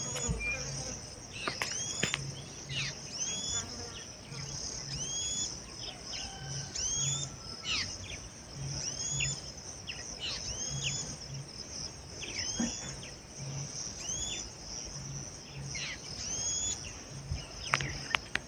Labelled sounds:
Winding Cisticola (Cisticola marginatus)
- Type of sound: alarm call
- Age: adult
- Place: Vikonje B, Dodoma Urban, Dodoma Region, Tanzania
- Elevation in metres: 1100
- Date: 2024-03-26 17:30
- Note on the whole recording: The bird started calling as I approached and didn't move away even as I got closer, so I think it's an alarm call. Small bird. Probably smaller than a rattling cisticola. Brownish flanks, whitish underparts. Was flicking its tail while calling. The recording has several stages of excitement. I didn't have binoculars with me, so I can't give more details. Edit: Has in the meantime been identified as Winding Cisticola